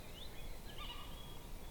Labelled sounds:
Common Moorhen (Gallinula chloropus)
- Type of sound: call
- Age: adult
- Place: Trunvel, Tréogat, Finistere, Brittany, France
- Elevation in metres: 0
- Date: 2022-03-04 20:23